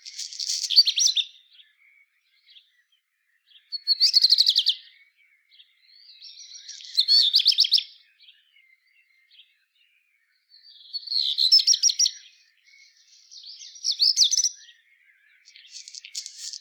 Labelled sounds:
Black Redstart (Phoenicurus ochruros)
- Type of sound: song